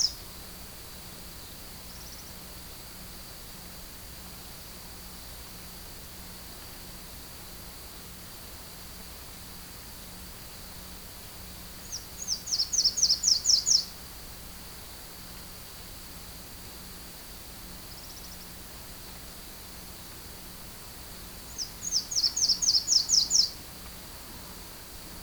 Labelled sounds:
Slate-throated Whitestart (Myioborus miniatus)
- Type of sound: song